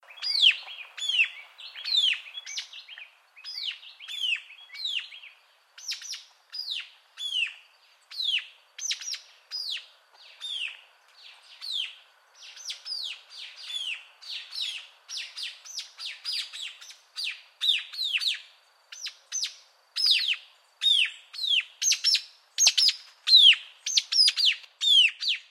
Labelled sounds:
White-capped Tanager (Sericossypha albocristata)
- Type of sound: call
- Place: San Martin: Abra Patricia, Peru
- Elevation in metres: 1800
- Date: 2015-06-23 14:00